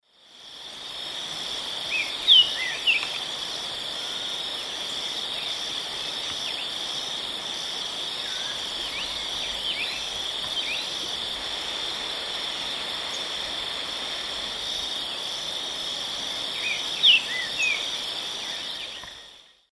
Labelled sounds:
Streaked Saltator (Saltator striatipectus)
- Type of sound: song
- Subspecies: peruvianus
- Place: Zamora-Chinchipe: SE Zumba: turnoff to Chito on La Chonta - El Chorro road, Ecuador
- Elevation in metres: 1200